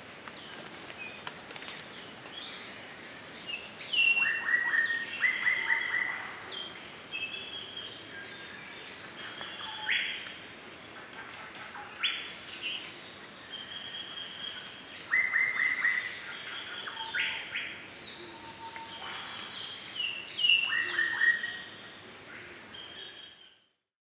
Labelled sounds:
Bower's Shrikethrush (Colluricincla boweri)
- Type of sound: song